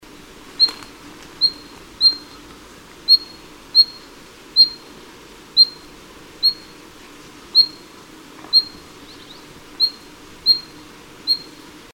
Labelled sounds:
Rufous-gorgeted Flycatcher (Ficedula strophiata)
- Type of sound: call
- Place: Chamoli, Uttarakhand, India
- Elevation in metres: 2900
- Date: 2013-05-23 11:30